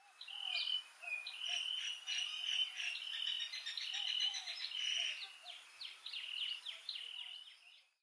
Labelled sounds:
Common Myna (Acridotheres tristis)
- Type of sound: song
- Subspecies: tristis
- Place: Bang Phra reservoir, Chon Buri, Thailand
- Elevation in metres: 30
- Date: 2016-05-22 16:00